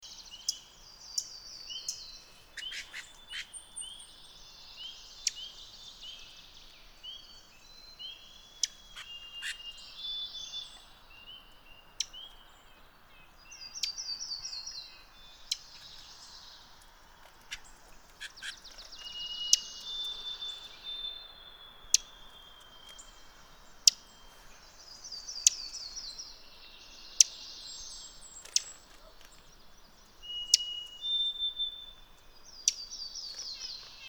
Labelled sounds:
Lincoln's Sparrow (Melospiza lincolnii)
- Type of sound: call
- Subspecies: lincolnii
- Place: Moscovic Road, Aroostook Co., Maine, United States
- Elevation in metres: 230
- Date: 2011-05-29 08:15
- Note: in response to playback; two different call types from an agitated bird